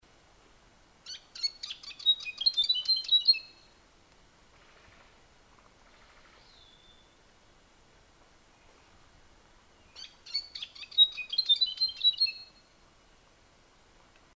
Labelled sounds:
Dimorphic Fantail (Rhipidura brachyrhyncha)
- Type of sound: song
- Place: near 'Ambua Lodge', Southern Highlands, Papua New Guinea
- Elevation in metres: 2500
- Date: 2009-07-04 08:00